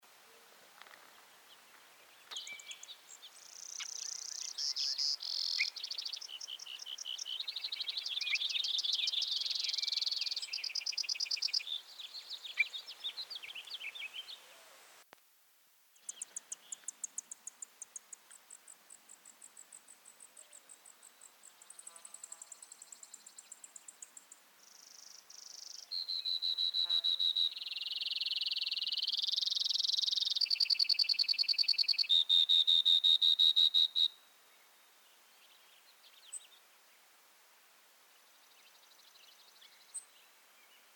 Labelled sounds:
Brewer's Sparrow (Spizella breweri)
- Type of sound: song
- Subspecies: breweri
- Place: United States Rose Mine Valley, San Bernardino Mountains, San Bernardino, California, United States
- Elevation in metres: 2000
- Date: 2001-05-22 07:30